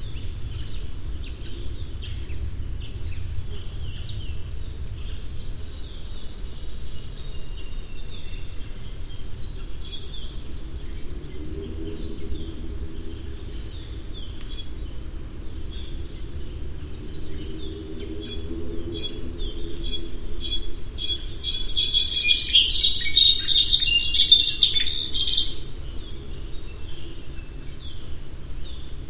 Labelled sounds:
Brown-backed Solitaire (Myadestes occidentalis)
- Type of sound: song